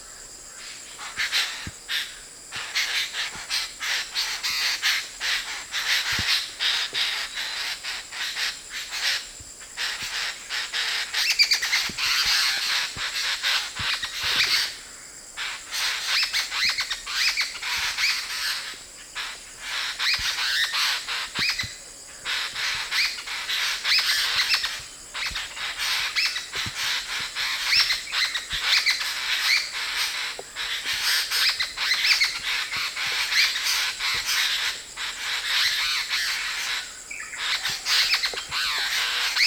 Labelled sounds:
Jungle Babbler (Argya striata)
- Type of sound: call